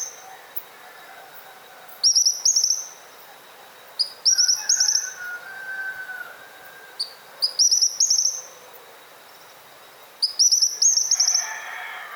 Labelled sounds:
Tropical Kingbird (Tyrannus melancholicus)
- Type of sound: song